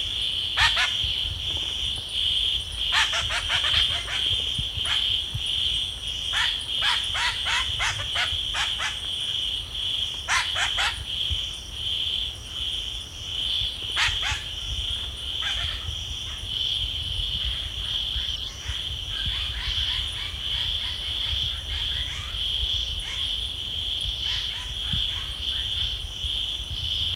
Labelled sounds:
Makira Honeyeater (Meliarchus sclateri)
- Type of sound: call